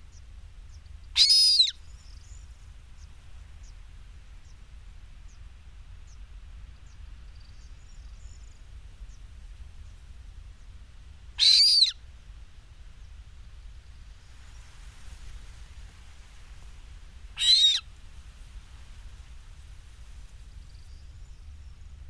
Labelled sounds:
Montagu's Harrier (Circus pygargus)
- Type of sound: call